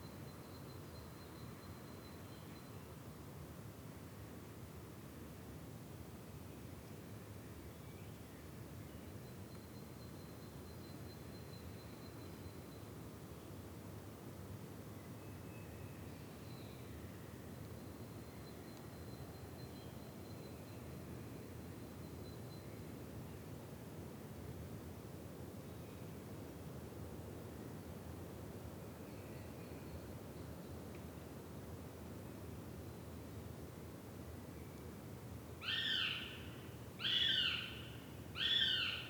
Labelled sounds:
Northern Goshawk (Accipiter gentilis)